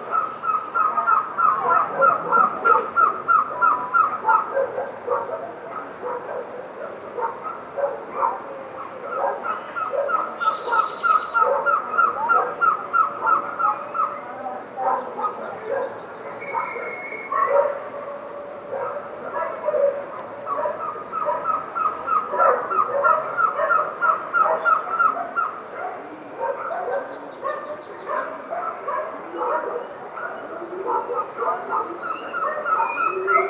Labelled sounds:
Gartered Trogon (Trogon caligatus)
- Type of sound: song